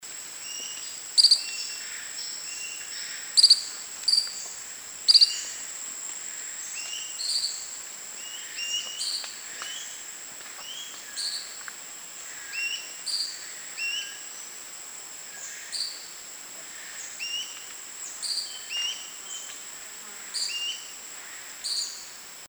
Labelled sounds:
Grey-crowned Flatbill (Tolmomyias poliocephalus)
- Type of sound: call
- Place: São Gabriel da Cachoeira, Amazonas, Brazil
- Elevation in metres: 70
- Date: 1998-12-19 09:44